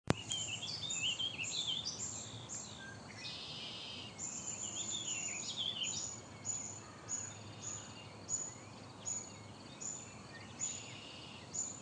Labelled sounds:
Warbling Vireo (Vireo gilvus)
- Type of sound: song
- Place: Grafton, Worcester, Massachusetts, United States
- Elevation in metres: 90
- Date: 2013-06-12 06:20
- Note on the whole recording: Natural Song-no playback used. Local cemetery with wetlands behind it. There was another bird(s) calling in the same area as the vireo and I couldn't see it as all of them were behind shrubbery you can't get to as it's too thick. Can't ID the contact call and it's making me crazy. You'll notice the chip gets louder when the RW Blackbird does??